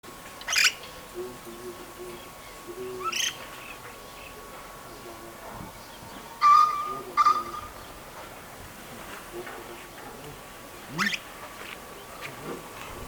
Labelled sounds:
Common Pheasant (Phasianus colchicus)
- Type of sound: song
- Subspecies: turcestanicus
- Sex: male
- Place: Chinaz, Chinaz District, Tashkent Province, Uzbekistan
- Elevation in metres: 260
- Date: 2014-05-12 11:00